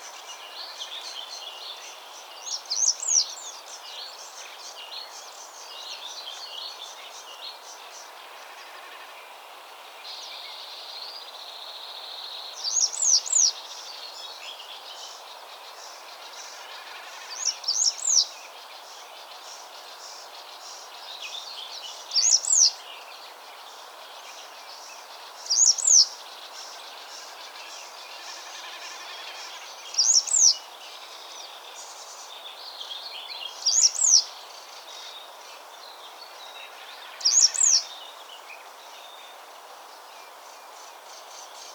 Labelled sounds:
Western Yellow Wagtail (Motacilla flava)
- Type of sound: song